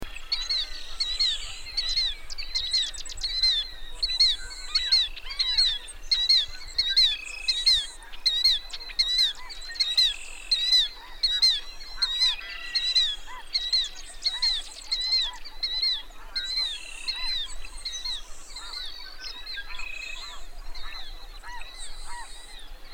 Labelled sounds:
Killdeer (Charadrius vociferus)
- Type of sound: call
- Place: 3 km south of Fishing Lake, SK, Canada
- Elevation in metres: 3
- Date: 2013-05-19 06:55